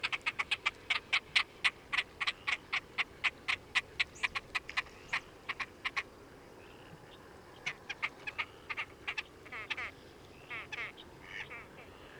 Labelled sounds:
Great Crested Grebe (Podiceps cristatus)
- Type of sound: call
- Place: Kénitra, Kénitra, Rabat-Salé-Kénitra, Morocco
- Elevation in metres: 10
- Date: 2019-03-17 07:00